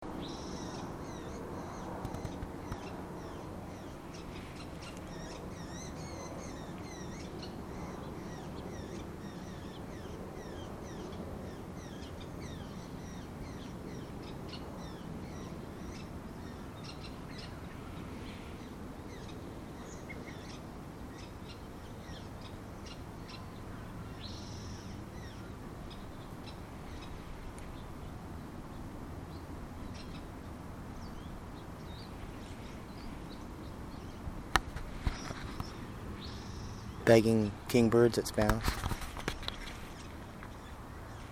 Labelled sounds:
Western Kingbird (Tyrannus verticalis)
- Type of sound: begging call, "sea shell" void noise, fumbling
- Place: Sacramento, American River Parkway, Spanos Ct. Access, United States
- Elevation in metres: 10
- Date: 2017-08-23 18:51